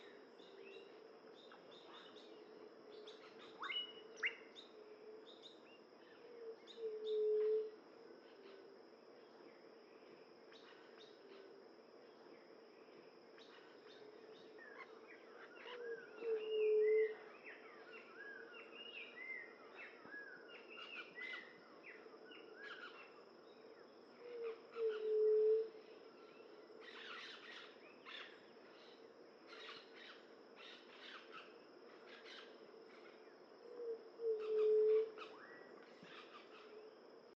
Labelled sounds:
White-tipped Dove (Leptotila verreauxi)
- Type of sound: song